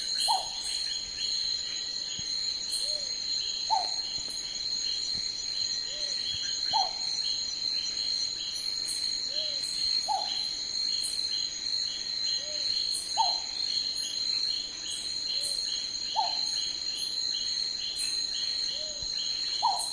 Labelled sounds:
Luzon Hawk-Owl (Ninox philippensis)
- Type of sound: song